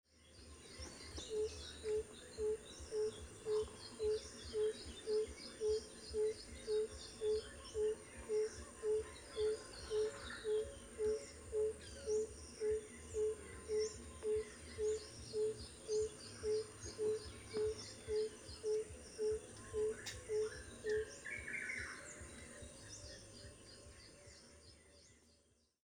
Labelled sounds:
Hairy-breasted Barbet (Tricholaema hirsuta)
- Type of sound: song
- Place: Kakum NP, Ghana
- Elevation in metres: 140
- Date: 2017-11-05 09:03